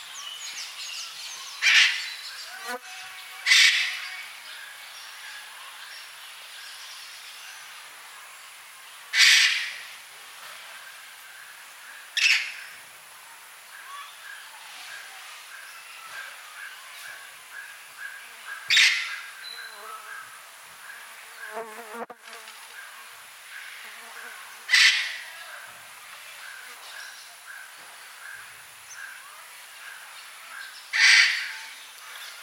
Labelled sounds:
Eclectus Parrot (Eclectus roratus)
- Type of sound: call